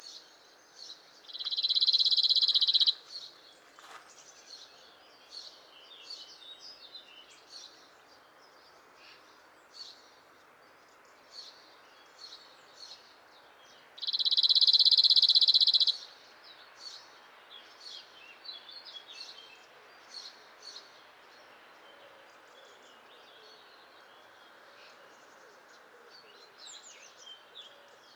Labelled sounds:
Cirl Bunting (Emberiza cirlus)
- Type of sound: imitation, song
- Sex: male
- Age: adult
- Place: Écouflant, Maine-et-Loire, Pays de la Loire, France
- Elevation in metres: 30
- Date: 2020-07-19 07:30
- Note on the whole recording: Two types of song, record not complete, first type (heard 56 times), second type (heard 15 times), but only 13/11 on record (change at 3:30)